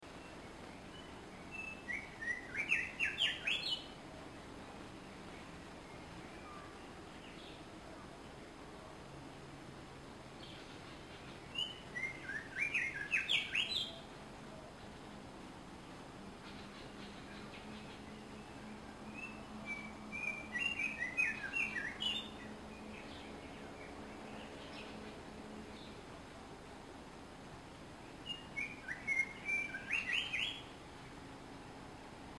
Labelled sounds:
Grey Whistler (Pachycephala simplex)
- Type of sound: call
- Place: East Point, Darwin Municipality, Northern Territory, Australia
- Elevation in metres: 20
- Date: 2017-04-10 06:45
- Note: A bird calling from the monsoon forest walk at dawn